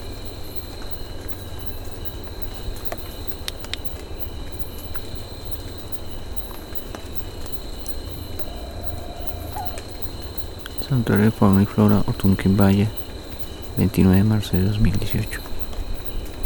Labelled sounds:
Tropical Screech Owl (Megascops choliba)
- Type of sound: song